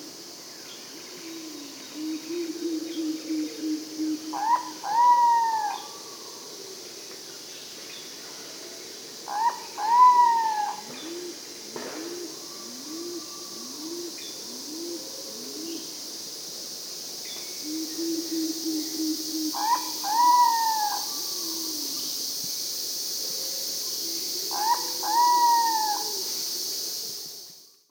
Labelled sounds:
Ivory-breasted Pitta (Pitta maxima)
- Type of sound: song